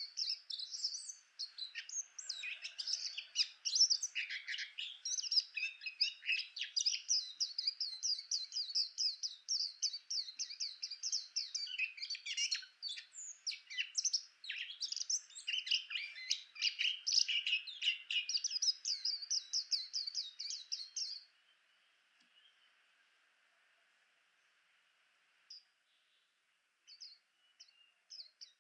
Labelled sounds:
Swinhoe's White-eye (Zosterops simplex)